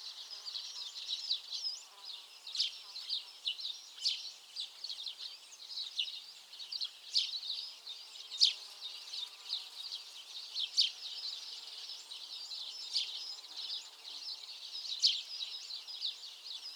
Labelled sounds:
Spanish Sparrow (Passer hispaniolensis)